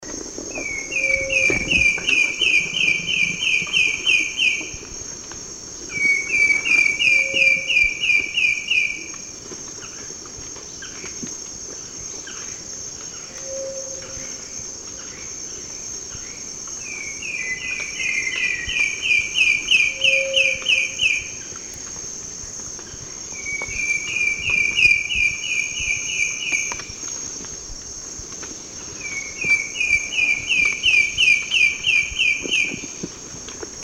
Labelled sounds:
Sooty Antbird (Percnostola fortis)
- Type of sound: song
- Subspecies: fortis
- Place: Sucumbíos: 'La Selva Jungle Lodge', n bank Río Napo, Ecuador
- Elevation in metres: 230
- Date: 1992-01-22